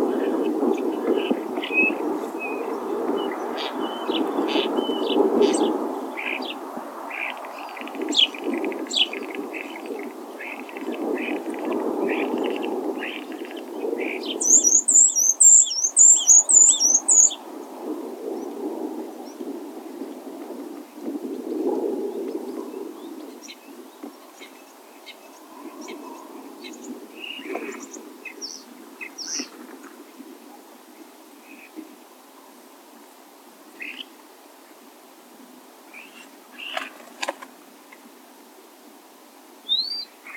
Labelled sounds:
Common Starling (Sturnus vulgaris)